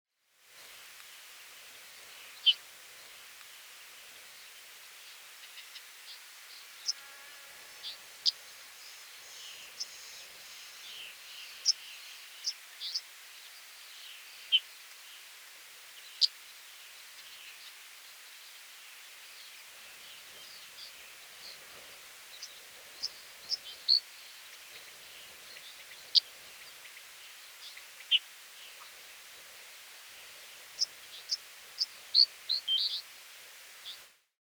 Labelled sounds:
Red-headed Bunting (Emberiza bruniceps)
- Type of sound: call
- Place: Akchi, Alakol lake, Kazakhstan
- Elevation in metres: 360
- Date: 2013-07-08 10:20